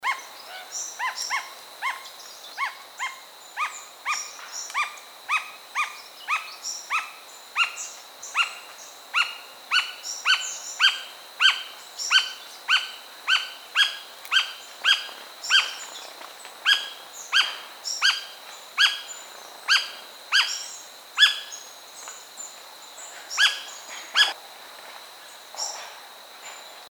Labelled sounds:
White-eared Myza (Myza sarasinorum)
- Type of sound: call
- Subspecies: pholidota
- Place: Wolo, Kolaka Regency, South East Sulawesi, Indonesia
- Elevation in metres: 1890
- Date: 2018-09-17 15:16